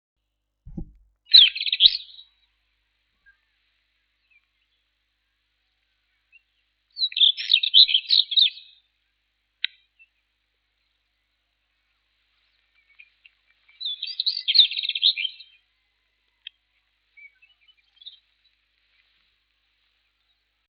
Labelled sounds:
African Stonechat (Saxicola torquatus)
- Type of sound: song
- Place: Sabinyo Silverback Lodge, Kinigi, Rwanda
- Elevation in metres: 2531
- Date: 2009-08-13 07:30
- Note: male singing from top of bush